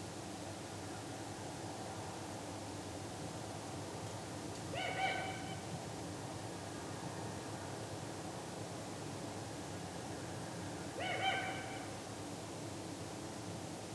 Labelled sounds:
Eurasian Eagle-Owl (Bubo bubo)
- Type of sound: call